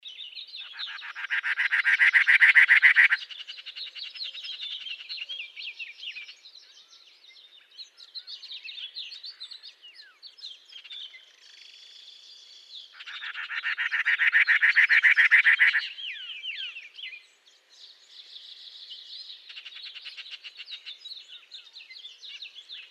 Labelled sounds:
Cactus Wren (Campylorhynchus brunneicapillus)
- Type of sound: song
- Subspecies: couesi
- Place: Portal, Arizona, United States
- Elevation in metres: 1400
- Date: 2015-06-06 05:05